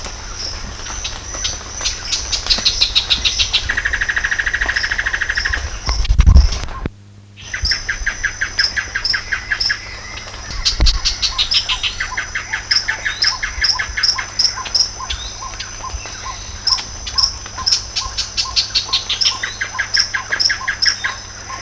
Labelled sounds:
Chattering Gnatwren (Ramphocaenus sticturus)
- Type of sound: call
- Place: Peru Cocha Cashu Biological Station, Manu National Park, Peru
- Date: 2001-09-05